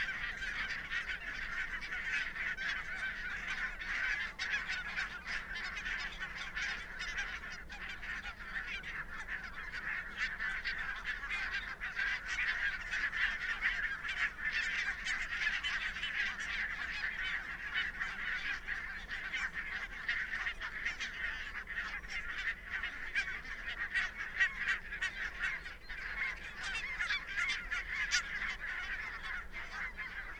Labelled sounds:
Barnacle Goose (Branta leucopsis)